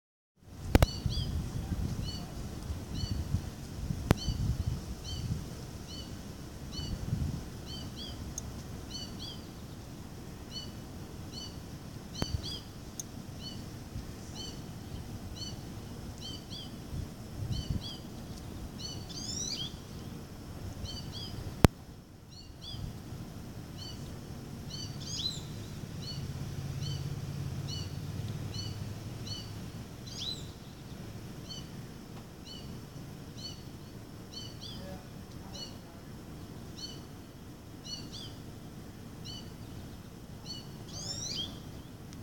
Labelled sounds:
American Goldfinch (Spinus tristis)
- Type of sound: call
- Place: (near Gloucester), Essex County, Massachusetts, United States
- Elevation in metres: 40
- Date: 2017-08-14 17:00
- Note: In marshy wooded area